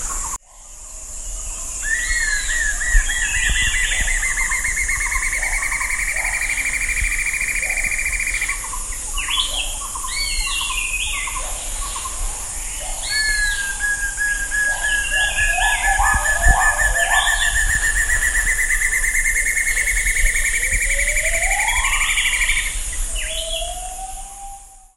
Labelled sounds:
Black-and-yellow Broadbill (Eurylaimus ochromalus)
- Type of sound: song
- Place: Kaeng Krachan National Park, Km 30-32 past Panoenthung Campsite, Phetchaburi, Thailand
- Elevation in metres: 900
- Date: 2015-03-09 11:00